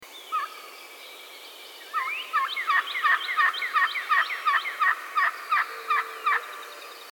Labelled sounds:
Wild Turkey (Meleagris gallopavo)
- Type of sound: call
- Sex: female
- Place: Cottonwood Canyon, Las Animas County, Colorado, United States
- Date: 2007-04-29 06:00